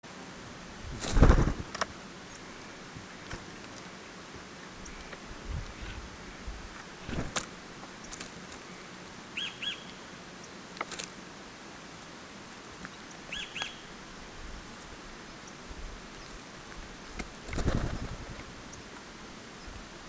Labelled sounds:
Siberian Jay (Perisoreus infaustus)
- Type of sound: call
- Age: adult
- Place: Momskiy Natsional'nyy Ulus, Sakha Republic, Russian Federation
- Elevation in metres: 750
- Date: 2021-07-07 07:00